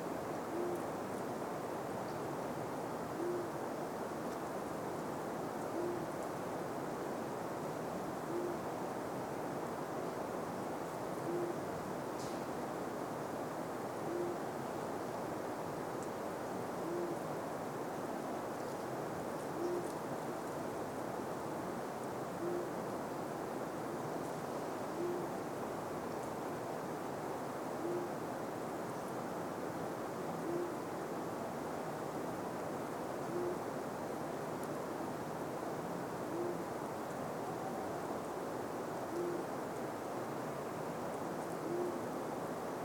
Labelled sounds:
Long-eared Owl (Asio otus)
- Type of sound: song